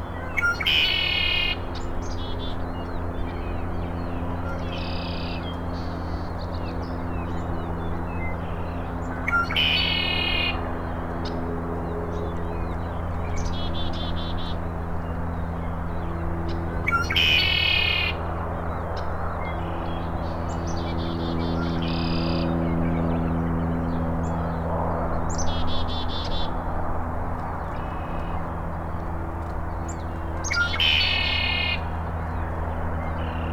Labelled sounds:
Red-winged Blackbird (Agelaius phoeniceus)
- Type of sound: song